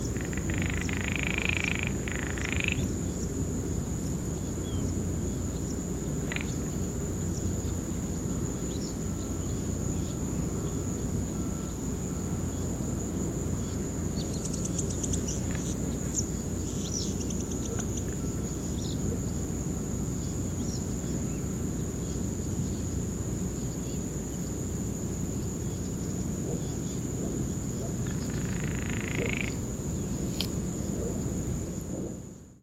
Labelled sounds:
Baillon's Crake (Zapornia pusilla)
- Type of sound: song